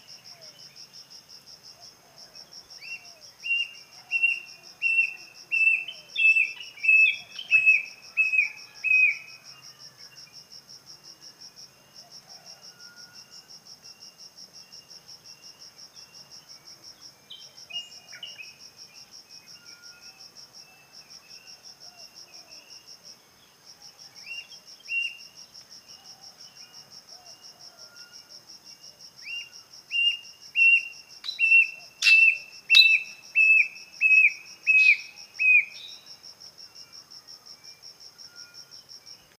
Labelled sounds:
Brush Cuckoo (Cacomantis variolosus)
- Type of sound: song